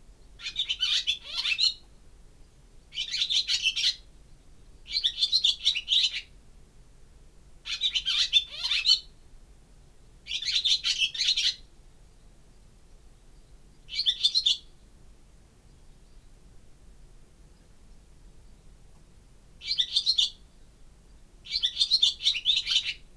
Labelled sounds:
Barn Swallow (Hirundo rustica)
- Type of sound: call